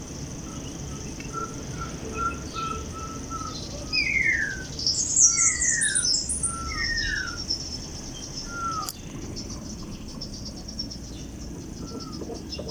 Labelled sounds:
Pearl-spotted Owlet (Glaucidium perlatum)
- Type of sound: song
- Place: Multi-purpose Halls, University Campus, Borno, Nigeria
- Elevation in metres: 320
- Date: 2020-10-03 17:30
- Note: One vocalization. Noise reduction with Audacity software